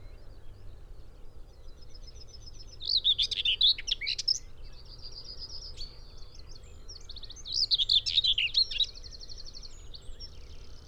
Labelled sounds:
Common Whitethroat (Curruca communis)
- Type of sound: song
- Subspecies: communis
- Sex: male
- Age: adult
- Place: Ryedale District (near West Lutton), North Yorkshire, England, United Kingdom
- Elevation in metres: 100
- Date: 2022-04-30 07:02